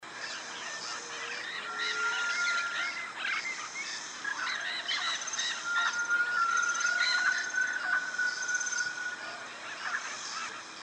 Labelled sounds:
Variegated Tinamou (Crypturellus variegatus)
- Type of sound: song
- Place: Parque Estadual Chandless, Santa Rosa do Purus, Acre, Brazil
- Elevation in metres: 265
- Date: 2008-08-04 17:55